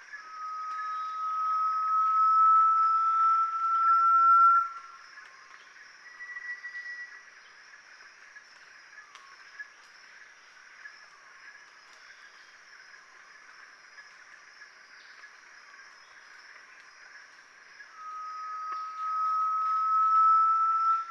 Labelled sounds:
Black-crowned Pitta (Erythropitta ussheri)
- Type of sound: song